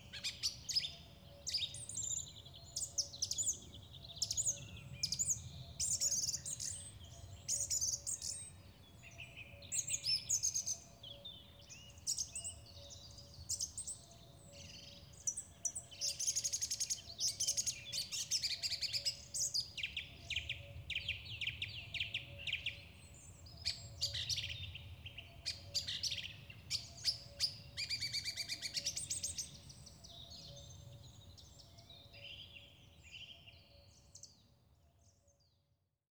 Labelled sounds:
Song Thrush (Turdus philomelos)
- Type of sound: song